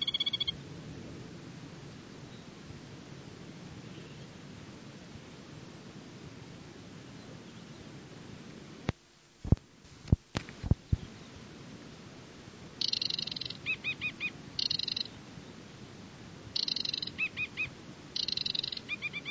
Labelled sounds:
Aquatic Warbler (Acrocephalus paludicola)
- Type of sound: song